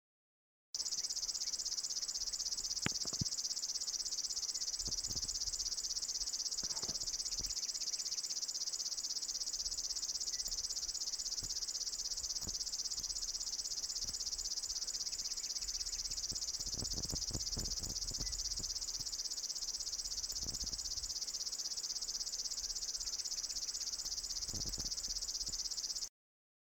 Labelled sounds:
River Warbler (Locustella fluviatilis)
- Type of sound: call, song
- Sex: male
- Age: adult
- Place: Gmina Szamocin (near Józefowice), chodzieski, Wielkopolskie, Poland
- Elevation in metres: 50
- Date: 2021-05-29 02:00